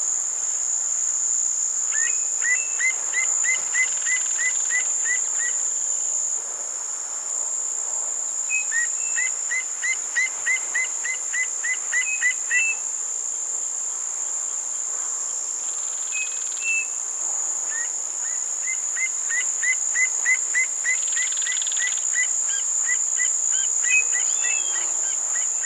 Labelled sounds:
Campo Flicker (Colaptes campestris)
- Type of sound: song
- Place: Laguna, Santa Catarina, Brazil
- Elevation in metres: 0
- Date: 2014-01-23 17:30
- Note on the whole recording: O espécime foi gravado ao entardecer em torno de um lago, entre vegetação característica de banhado. Não foi possível a visualização